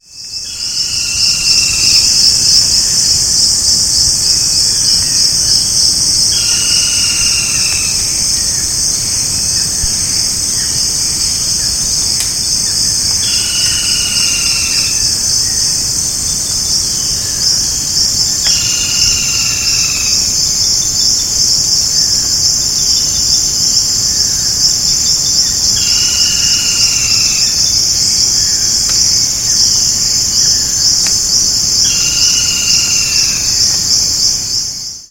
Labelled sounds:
Olive-backed Foliage-gleaner (Automolus infuscatus)
- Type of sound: song
- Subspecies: infuscatus
- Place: Shiripuno Lodge & Shiripuno Research Center, Ecuador
- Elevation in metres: 280
- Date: 2018-09-20 13:30
- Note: Terra firme in the Yasuni Biosphere Reserve. Mixed feeding flock